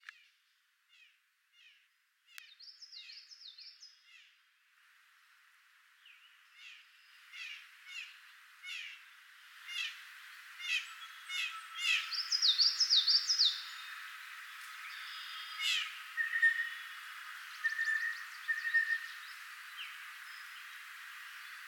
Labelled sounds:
Common Yellowthroat (Geothlypis trichas)
- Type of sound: song
- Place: Hawk Rise Sanctuary (near Linden), Union County, New Jersey, United States
- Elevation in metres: 0
- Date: 2019-05-09 07:30